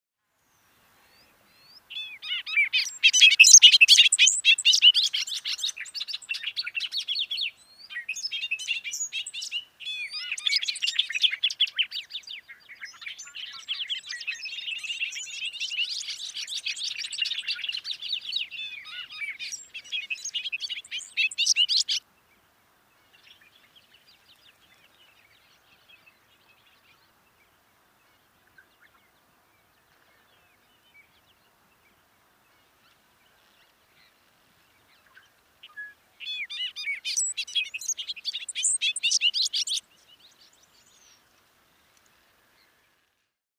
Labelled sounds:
Bobolink (Dolichonyx oryzivorus)
- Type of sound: song
- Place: Pembina Trail State Natural Area, Polk County, Minnesota, United States
- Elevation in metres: 320
- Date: 2011-05-29 13:21